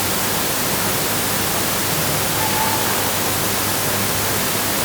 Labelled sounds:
Tawny Owl (Strix aluco)
- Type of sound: flight call
- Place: Santa Maria, Mato Santo Espírito(near Tavira), Tavira, Faro, Portugal
- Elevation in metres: 30
- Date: 2019-08-16 01:52
- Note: NFC during a night recording. Call at 00:02 Could it be an owl?